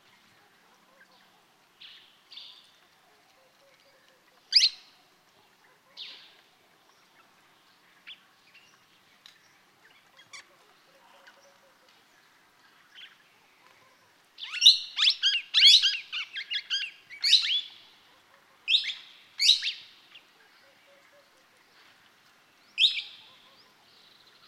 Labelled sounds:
Plum-headed Parakeet (Psittacula cyanocephala)
- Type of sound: call